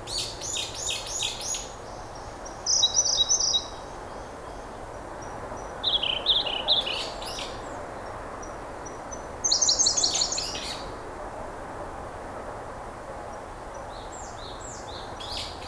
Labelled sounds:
Siberian Blue Robin (Larvivora cyane)
- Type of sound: song